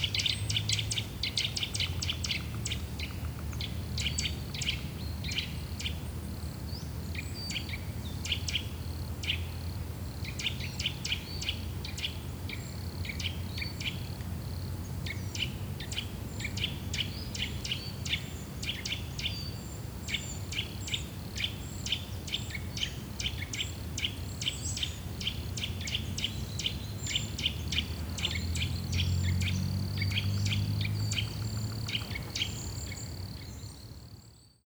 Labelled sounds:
Eurasian Nuthatch (Sitta europaea)
- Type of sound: call